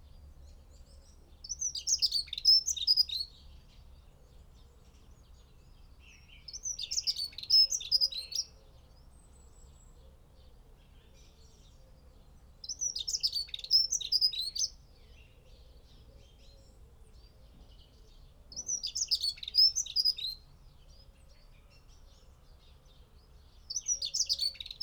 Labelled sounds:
Dunnock (Prunella modularis)
- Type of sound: song